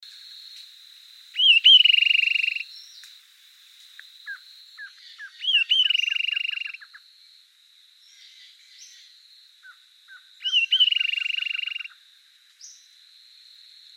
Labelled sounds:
Ashy-headed Greenlet (Hylophilus pectoralis)
- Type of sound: song
- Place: Quebrada Upaquihua, San Martin dept., Peru
- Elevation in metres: 260
- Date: 2015-07-27 08:30